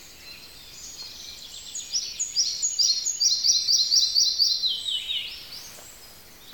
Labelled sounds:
Red-breasted Flycatcher (Ficedula parva)
- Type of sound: song
- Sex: male
- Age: adult
- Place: Brodowin (near Chorin), Barnim, Brandenburg, Germany
- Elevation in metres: 70
- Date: 2023-05-28 07:26
- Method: in the hand